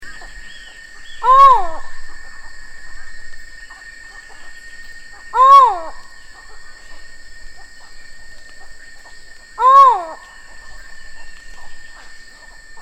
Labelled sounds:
Collared Forest Falcon (Micrastur semitorquatus)
- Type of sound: song
- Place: Reserva Ecológica de Guapi Açu (REGUA), RJ, Brazil
- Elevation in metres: 30
- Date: 2014-09-27 05:15
- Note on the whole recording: Extended cut of song from bird perched nearly directly overhead in tree aside a wetland pond, at first light. Probably only about 15m up